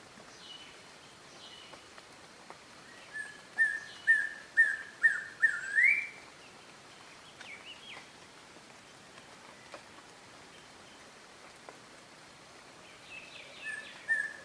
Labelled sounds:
Watkins's Antpitta (Grallaria watkinsi)
- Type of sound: song